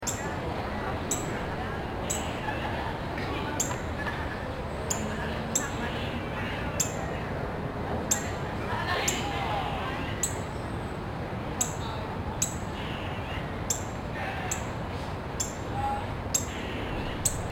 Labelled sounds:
Northern Cardinal (Cardinalis cardinalis)
- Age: adult
- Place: Central Park, New York city, USA, United States
- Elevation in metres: 20
- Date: 2019-10-21 13:00
- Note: A bird calling from trees in a park